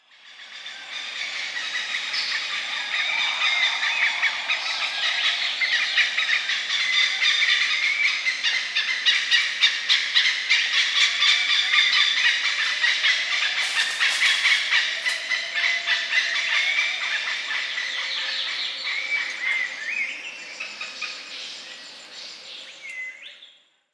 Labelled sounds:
Oriental Pied Hornbill (Anthracoceros albirostris)
- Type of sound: call
- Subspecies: albirostris
- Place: near Pha Kluay Mai Campground, Khao Yai National Park, Nakhon Ratchasima, Thailand
- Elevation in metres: 700
- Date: 2016-04-26 08:30